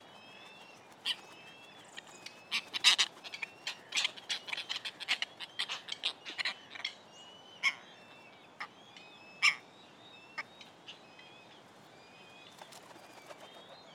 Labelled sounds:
White-tailed Tropicbird (Phaethon lepturus)
- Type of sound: call
- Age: adult
- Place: Bird Island, Seychelles
- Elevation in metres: 0
- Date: 2018-09-17 15:30
- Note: calls from 4 birds hovering over occupied nest